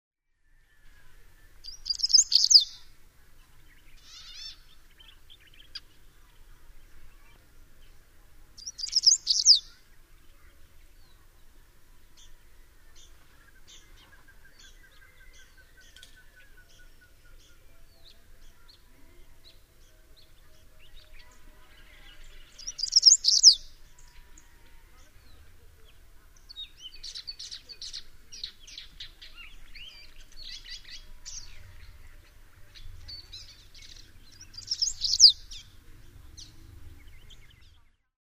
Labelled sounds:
Gosling's Bunting (Emberiza goslingi)
- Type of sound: song
- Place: Tongo Hills, Upper East, Ghana
- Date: 2022-03-15 06:30